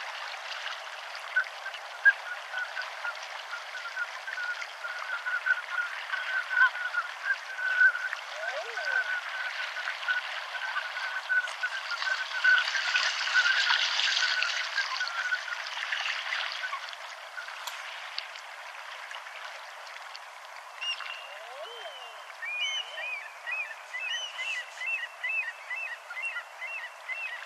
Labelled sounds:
Common Scoter (Melanitta nigra)